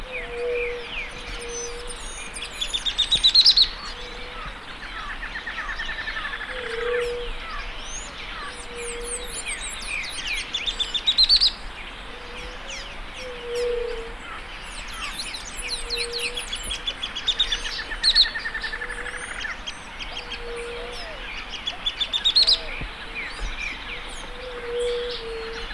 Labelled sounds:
Mouse-colored Tyrannulet (Phaeomyias murina)
- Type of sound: song
- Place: Guataparo area, Carabobo, Venezuela
- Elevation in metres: 500
- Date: 1995-04-02 06:00
- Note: ID certainty 100%. (Archiv. tape 16 side B track 12 seq. A)